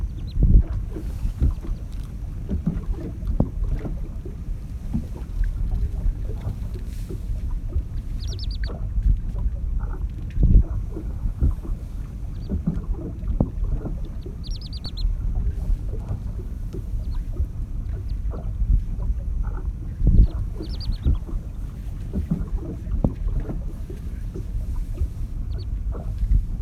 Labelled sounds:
Scripps's Murrelet (Synthliboramphus scrippsi)
- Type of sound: call
- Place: The Slide, United States
- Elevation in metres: -730
- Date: 2023-02-04 09:30